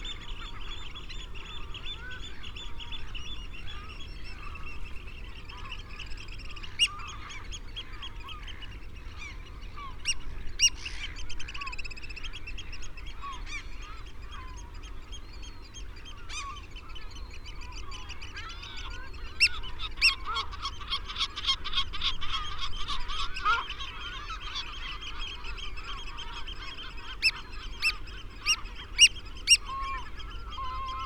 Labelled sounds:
Eurasian Oystercatcher (Haematopus ostralegus)